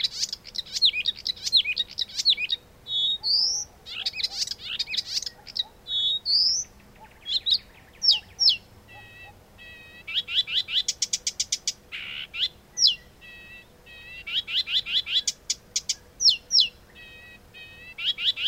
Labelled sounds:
Blyth's Reed Warbler (Acrocephalus dumetorum)
- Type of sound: song